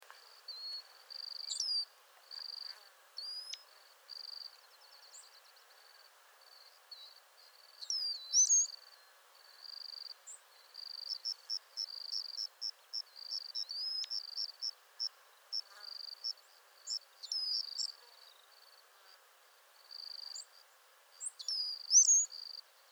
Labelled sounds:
Brown-headed Cowbird (Molothrus ater)
- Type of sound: call, song
- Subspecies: artemisiae
- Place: San Simon Cienega, Cochise County, Arizona, United States
- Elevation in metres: 1100
- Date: 2020-04-23 08:35